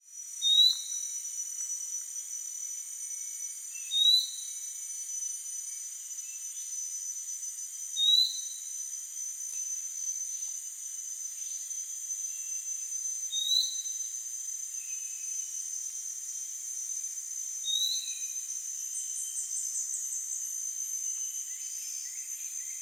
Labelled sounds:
Malayan Black-capped Babbler (Pellorneum nigrocapitatum)
- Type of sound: song
- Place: Panti Bird Sanctuary, Johor, Malaysia
- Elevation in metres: 10
- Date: 2022-05-15 10:30